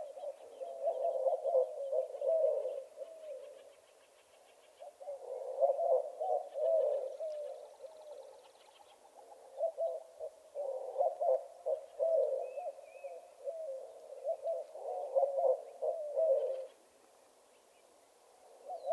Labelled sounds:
White-winged Dove (Zenaida asiatica)
- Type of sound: song